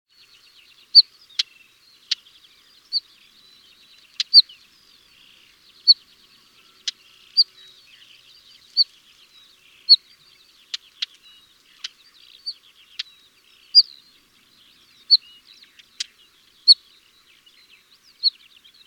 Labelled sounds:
Northern Wheatear (Oenanthe oenanthe)
- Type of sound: alarm call
- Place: Bankälla, Östen, Västergötland, Sweden
- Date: 2009-06-13